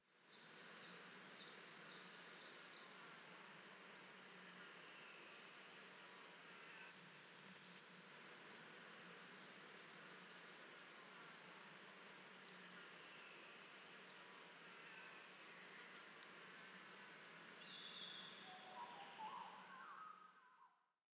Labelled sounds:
Rufous Treecreeper (Climacteris rufus)
- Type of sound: song
- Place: Tomingley Rd, Dryandra Woodland, Western Australia, Australia
- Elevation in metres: 340
- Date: 2017-07-25 08:30